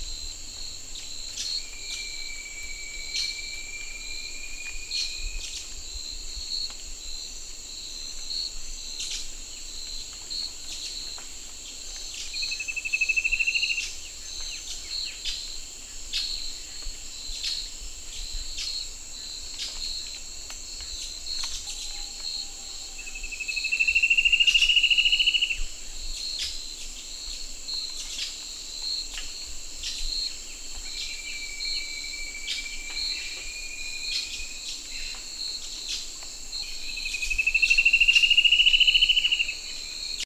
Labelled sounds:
Humaita Antbird (Myrmelastes humaythae)
- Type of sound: song